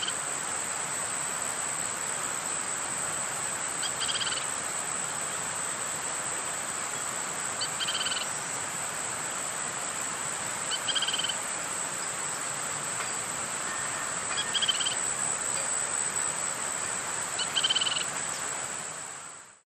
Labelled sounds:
Dark-breasted Spinetail (Synallaxis albigularis)
- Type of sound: call